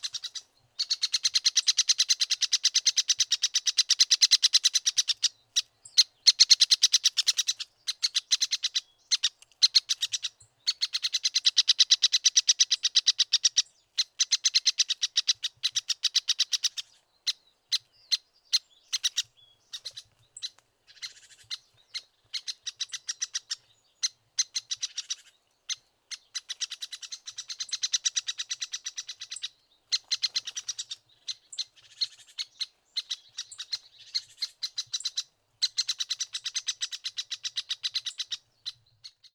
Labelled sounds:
Lesser Spotted Woodpecker (Dryobates minor)